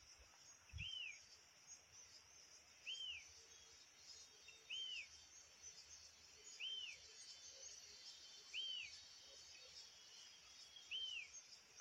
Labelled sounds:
White-crested Elaenia (Elaenia albiceps)
- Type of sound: song
- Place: Grasslands Bird Observatory (near Berduc), Colón, Entre Ríos, Argentina
- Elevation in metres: 30
- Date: 2023-02-27 09:30